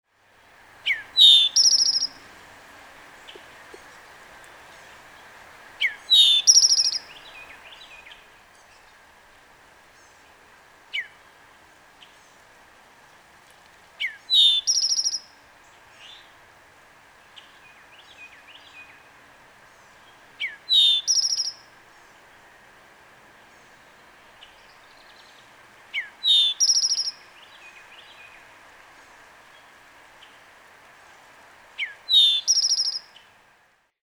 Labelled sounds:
Eastern Towhee (Pipilo erythrophthalmus)
- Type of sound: canto
- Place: Beaver Lake Bird Sanctuary, United States
- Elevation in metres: 650
- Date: 2019-04-22 19:55